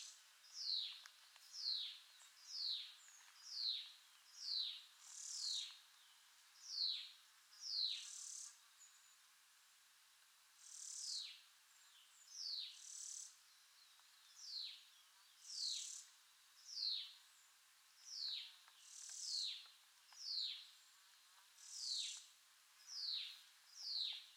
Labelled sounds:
Crescent-chested Warbler (Oreothlypis superciliosa)
- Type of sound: song